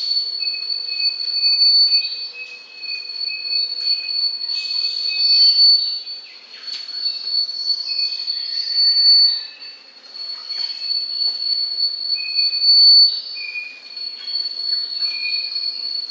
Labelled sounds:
Fernwren (Oreoscopus gutturalis)
- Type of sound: song